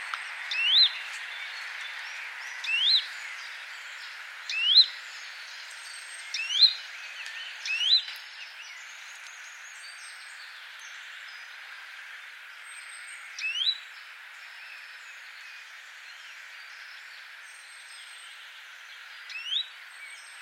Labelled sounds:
Western Bonelli's Warbler (Phylloscopus bonelli)
- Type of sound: call
- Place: Miesbach (near Bayrischzell), Oberbayern, Bayern, Germany
- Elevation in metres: 900
- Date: 2019-05-30 07:30